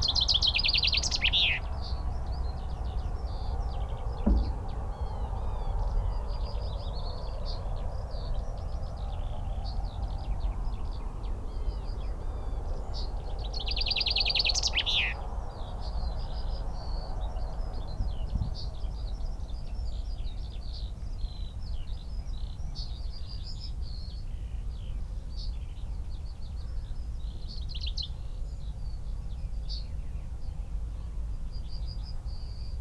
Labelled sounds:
Common Chaffinch (Fringilla coelebs)
- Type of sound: song